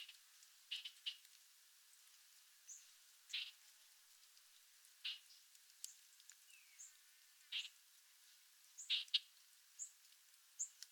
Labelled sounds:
Boucard's Wren (Campylorhynchus jocosus)
- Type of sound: call
- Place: Monte Albán, Santa Cruz Xoxocotlán, Oaxaca, Mexico
- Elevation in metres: 1900
- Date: 2023-02-23 10:10